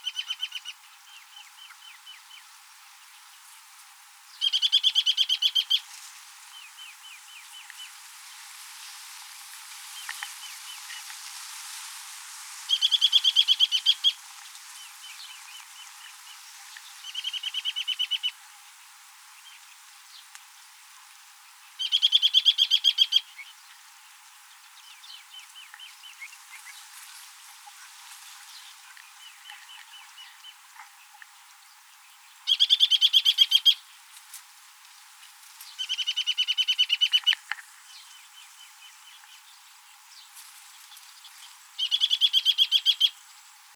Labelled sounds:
Reed Parrotbill (Calamornis heudei)
- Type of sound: song